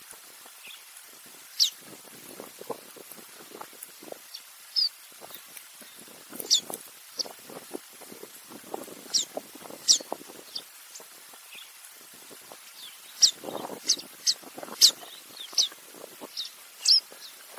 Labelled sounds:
Plum-headed Finch (Aidemosyne modesta)
- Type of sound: call
- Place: Bladensburg NP, Winton, Australia
- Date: 2009-06-20
- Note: small flock, windy